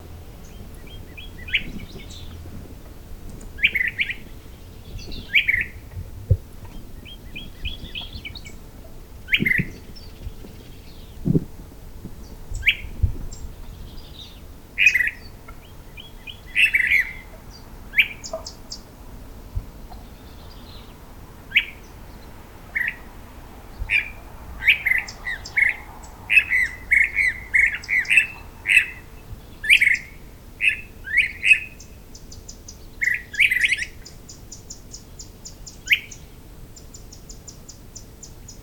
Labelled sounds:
Brown-crested Flycatcher (Myiarchus tyrannulus)
- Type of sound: call, duet
- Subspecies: magister
- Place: Finisterra, Pima County, Arizona, United States
- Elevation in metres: 950
- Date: 2022-07-19 08:00